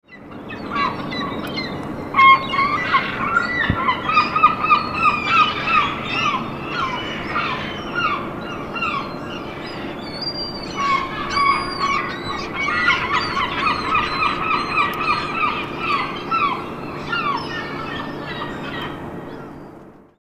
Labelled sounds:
European Herring Gull (Larus argentatus)
- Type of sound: call
- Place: Holzhafen, Bremen, Germany
- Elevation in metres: 0
- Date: 2010-02-13 11:00
- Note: gulls feeding in a harbour basin and on some industry buildings which emit harbour-background noise